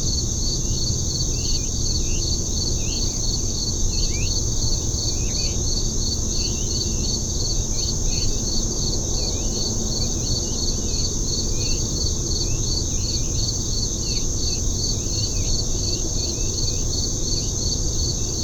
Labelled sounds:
Veery (Catharus fuscescens)
- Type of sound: nocturnal flight call